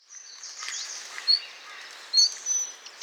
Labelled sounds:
Common Chiffchaff (Phylloscopus collybita)
- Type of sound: call
- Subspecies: tristis
- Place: Herblay, Val-d'Oise, Île-de-France, France
- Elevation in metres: 20
- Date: 2019-11-24 08:30